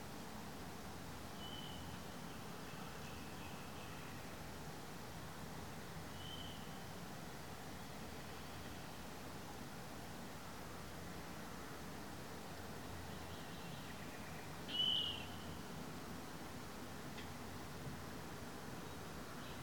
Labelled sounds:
Water Rail (Rallus aquaticus)
- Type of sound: nocturnal flight call
- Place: Hachmühlen, Niedersachsen, Germany
- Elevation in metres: 110
- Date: 2021-05-17 02:02